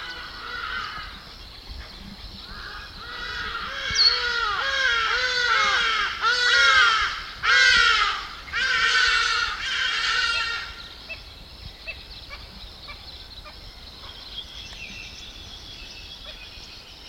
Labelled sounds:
Hadada Ibis (Bostrychia hagedash)
- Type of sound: call